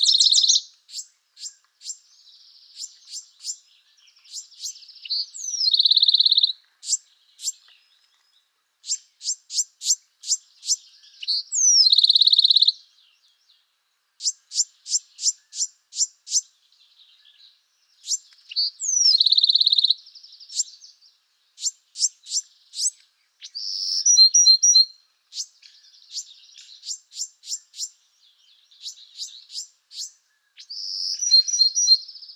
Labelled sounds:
Bewick's Wren (Thryomanes bewickii)